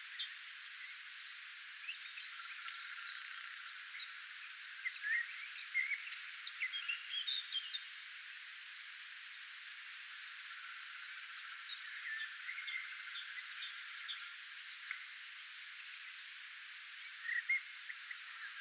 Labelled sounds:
Great Tit (Parus major)
- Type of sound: call